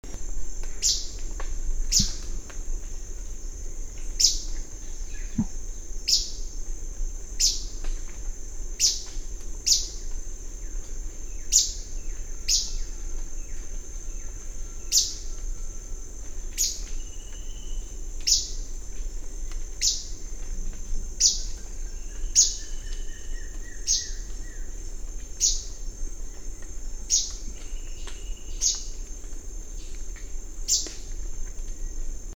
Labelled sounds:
Dusky Leaftosser (Sclerurus obscurior)
- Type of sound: call
- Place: Pousada Thaimaçu. Rio São Benedito, Brazil
- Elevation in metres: 170
- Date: 2003-04-08 06:58
- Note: campinarana - calls of bird startled by our appearance